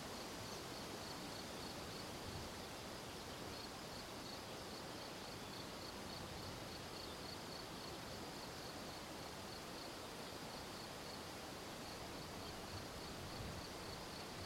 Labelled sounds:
Eurasian Blackcap (Sylvia atricapilla)
- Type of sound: song